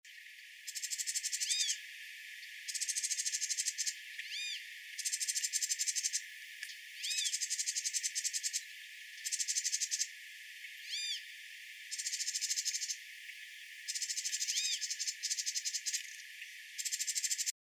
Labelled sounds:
House Wren (Troglodytes aedon)
- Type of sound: call
- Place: Guadalupe, Guadalupe, Nuevo León, Mexico
- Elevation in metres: 500
- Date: 2017-10-27 09:30